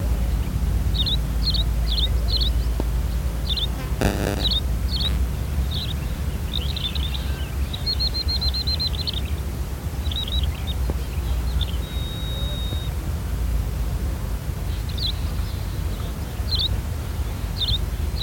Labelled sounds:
Ashy-crowned Sparrow-Lark (Eremopterix griseus)
- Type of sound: call, song
- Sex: male
- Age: adult
- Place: Mambakkam, Kanchipuram, Tamil Nadu, India
- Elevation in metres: 20
- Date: 2020-09-06 09:30